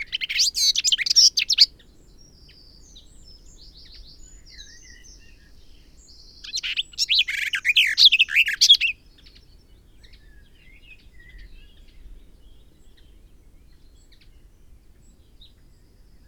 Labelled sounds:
Garden Warbler (Sylvia borin)
- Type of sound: song